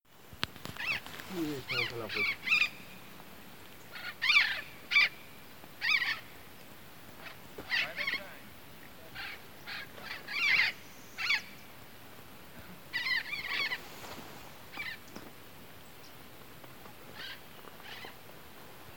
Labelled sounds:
Yellow-eared Parrot (Ognorhynchus icterotis)
- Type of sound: flight call
- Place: Ventanas Jardín Antioquia, Colombia
- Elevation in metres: 2900
- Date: 2018-02-28 07:00